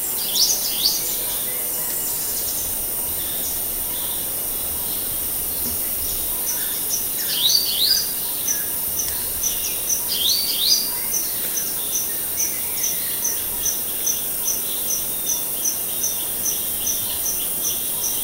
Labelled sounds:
African Shrike-flycatcher (Megabyas flammulatus)
- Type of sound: song